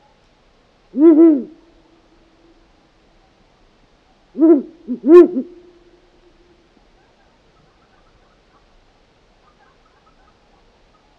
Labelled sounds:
Ural Owl (Strix uralensis)
- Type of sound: song